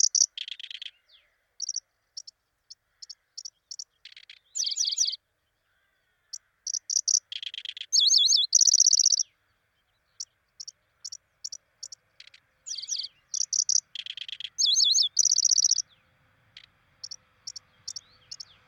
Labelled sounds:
Pallas's Grasshopper Warbler (Helopsaltes certhiola)
- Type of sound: song